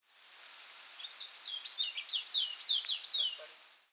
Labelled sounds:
Kirk's White-eye (Zosterops kirki)
- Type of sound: song
- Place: Hetsa, Hambou, Ngazidja, Comoros
- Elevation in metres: 650
- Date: 2012-11-07 12:00